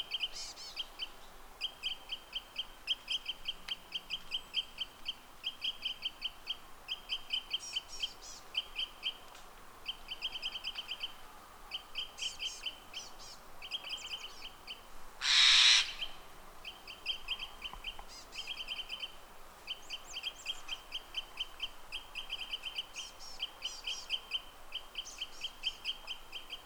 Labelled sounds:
Steller's Jay (Cyanocitta stelleri)
- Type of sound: call